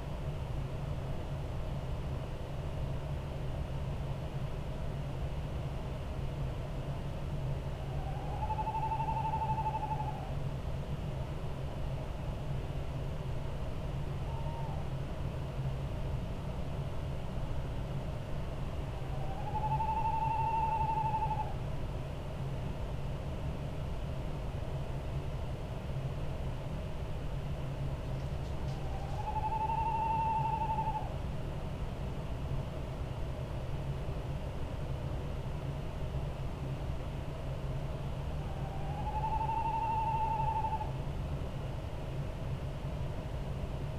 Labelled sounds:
Tawny Owl (Strix aluco)
- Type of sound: call